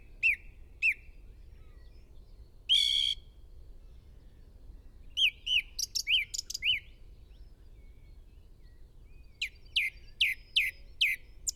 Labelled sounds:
Song Thrush (Turdus philomelos)
- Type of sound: song